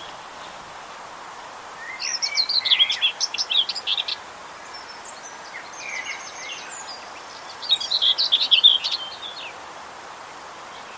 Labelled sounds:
Common Whitethroat (Sylvia communis)
- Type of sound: song & scold calls